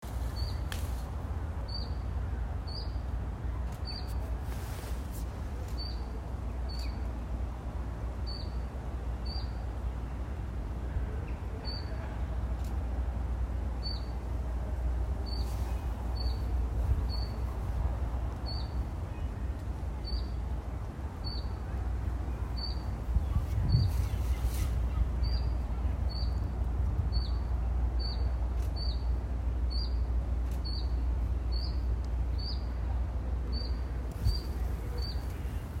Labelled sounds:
Common Chiffchaff (Phylloscopus collybita)
- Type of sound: call
- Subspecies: brevirostris
- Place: İstanbul, Beşiktaş, İstanbul, Turkey
- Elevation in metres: 30
- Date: 2022-01-03 13:00